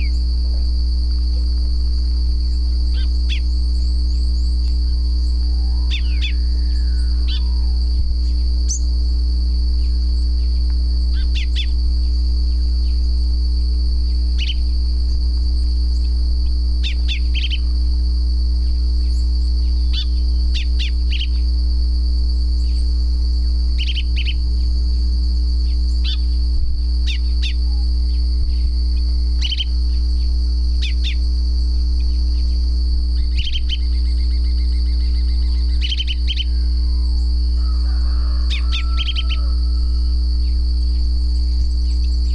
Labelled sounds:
Orange-bellied Euphonia (Euphonia xanthogaster)
- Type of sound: subsong
- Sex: male
- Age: adult
- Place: Distrito Metropolitano de Quito, Pichincha, Parroquia Nanegalito, Nueva Granada, Hacienda Los Yumbos, Ecuador
- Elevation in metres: 1600
- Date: 2021-06-23 17:25